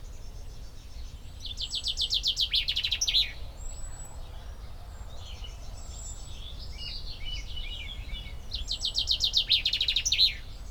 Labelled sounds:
Common Chaffinch (Fringilla coelebs)